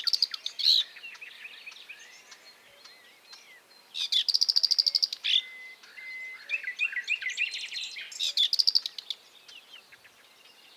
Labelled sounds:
Common Whitethroat (Curruca communis)